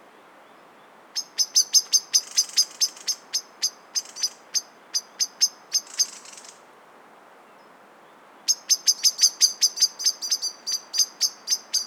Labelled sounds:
Common Blackbird (Turdus merula)